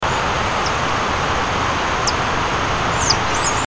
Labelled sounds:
Spangled Coquette (Lophornis stictolophus)
- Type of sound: foraging calls
- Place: Copalinga Lodge, Zamora-Chinchipe, Ecuador
- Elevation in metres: 900
- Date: 2010-02-03 16:00